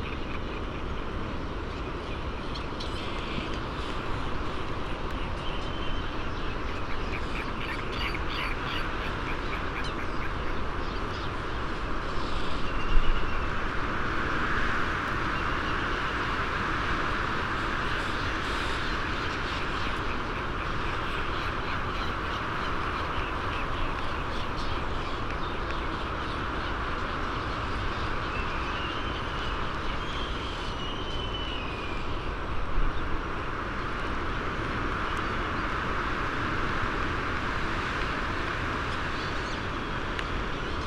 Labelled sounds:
White Tern (Gygis alba)
- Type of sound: call